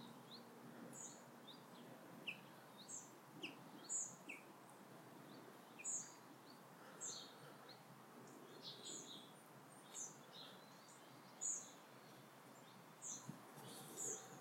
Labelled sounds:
Spotted Flycatcher (Muscicapa striata)
- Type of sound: call